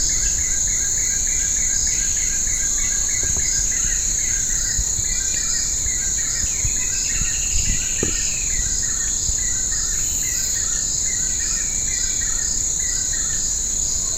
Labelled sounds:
Black-fronted Nunbird (Monasa nigrifrons)
- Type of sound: song
- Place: Inkaterra Guides Field Station, Tambopata, Madre de Dios, Peru
- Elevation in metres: 200
- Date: 2019-09-04 08:00